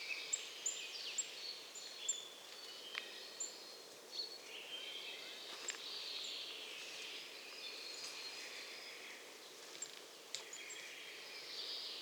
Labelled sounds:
Coal Tit (Periparus ater)
- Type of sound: call, flight call
- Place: Grande-Rivière Château, Jura, Bourgogne-Franche-Comté, France
- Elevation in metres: 1100
- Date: 2021-03-31 07:30